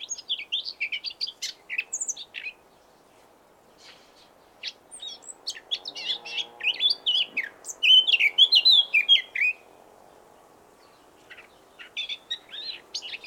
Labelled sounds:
Eurasian Blackcap (Sylvia atricapilla)
- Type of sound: song